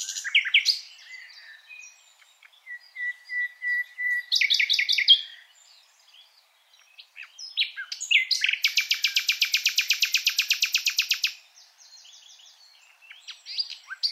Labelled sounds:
Common Nightingale (Luscinia megarhynchos)
- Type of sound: song